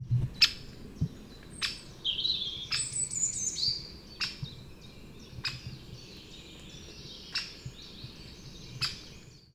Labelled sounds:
Great Spotted Woodpecker (Dendrocopos major)
- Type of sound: call
- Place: The Vale, Cavan, County Cavan, Ireland
- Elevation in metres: 150
- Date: 2022-06-01 07:00
- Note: Bird recorded along castle lake walk, bailieborough